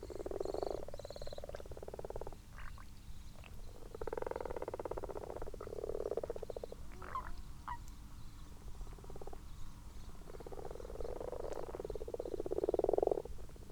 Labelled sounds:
Common Frog (Rana temporaria)
- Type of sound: advertisement call